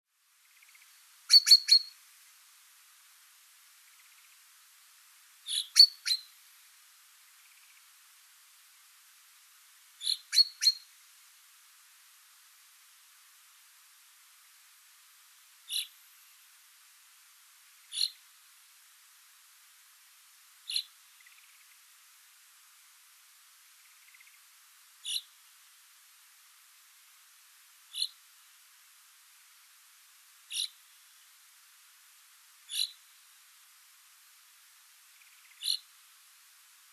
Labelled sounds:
Common Chaffinch (Fringilla coelebs)
- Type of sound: call
- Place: Kose vald, Harjumaa, Estonia
- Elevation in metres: 80
- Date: 2017-04-18 13:26
- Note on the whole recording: Two call types. Recorded from webcam Greater spotted eagle (Konnakotkas), Kose vald, Harjumaa, Estonia